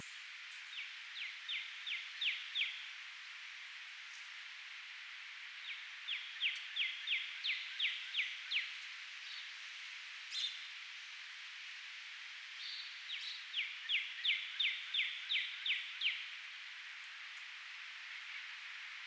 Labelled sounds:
Northern Cardinal (Cardinalis cardinalis)
- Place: Montréal, Communauté-Urbaine-de-Montréal, Québec, Canada
- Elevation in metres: 10
- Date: 2021-05-05 07:30
- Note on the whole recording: City traffic rumble removed with EQ. Recorded from a second story balcony facing an alley in a residential neighbourhood. Overcast mild spring morning, recording unattended